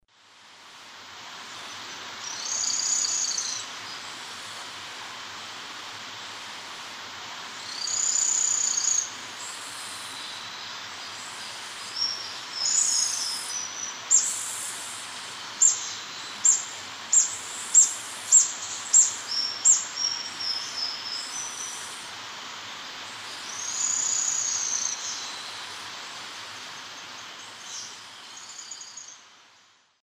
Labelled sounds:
Spotted Barbtail (Premnoplex brunnescens)
- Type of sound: begging call, call
- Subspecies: brunnescens
- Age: adult, juvenile
- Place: Esmeraldas: El Cristal Alto, Río Pachamama valley, Ecuador
- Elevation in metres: 1300